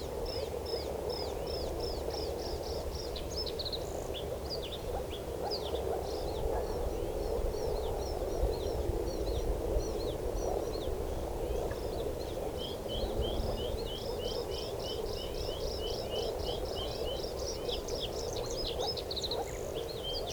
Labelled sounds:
Bluethroat (Luscinia svecica)
- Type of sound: song